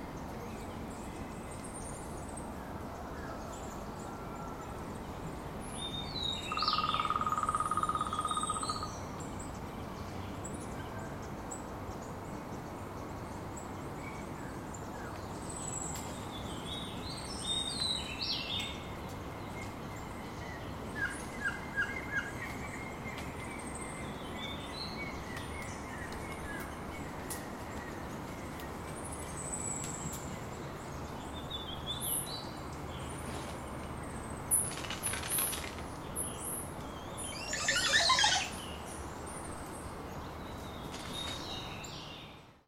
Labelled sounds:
Montezuma Oropendola (Psarocolius montezuma)
- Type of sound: song